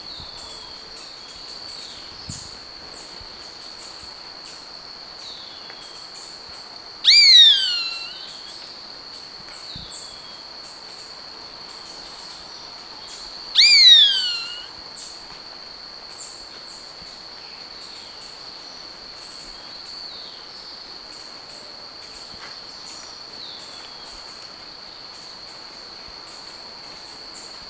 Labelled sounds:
Roadside Hawk (Rupornis magnirostris)
- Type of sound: song